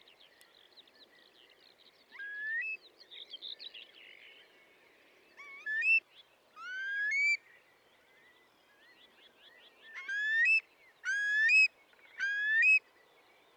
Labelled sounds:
Eurasian Curlew (Numenius arquata)
- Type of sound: call